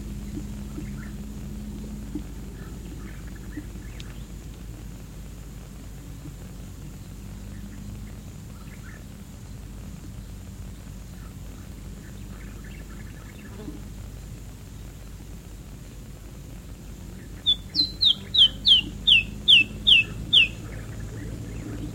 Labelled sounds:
Splendid Sunbird (Cinnyris coccinigastrus)
- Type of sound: song